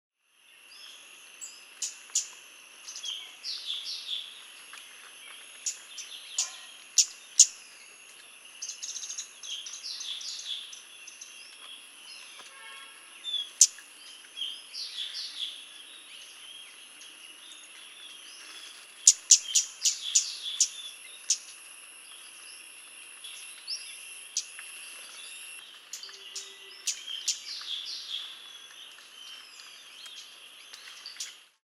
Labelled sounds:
Nilgiri Flowerpecker (Dicaeum concolor)
- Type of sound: call
- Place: Deshadan Mountain Resort, Munnar, Idukki County, Kerala, India
- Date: 2017-04-15 16:30